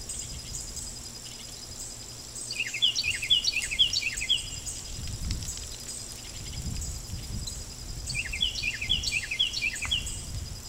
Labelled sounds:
Carolina Wren (Thryothorus ludovicianus)